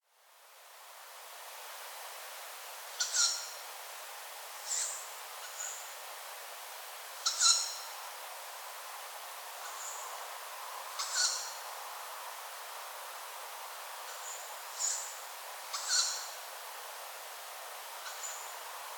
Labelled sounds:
Tawny Owl (Strix aluco)
- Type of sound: begging call
- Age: juvenile
- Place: Velp, Rheden, Gelderland, Netherlands
- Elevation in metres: 60
- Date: 2014-04-27 22:40
- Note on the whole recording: Begging calls of at least 2, presumably 3 fledglings. Recording modified slightly (high pass filtering, noise removal)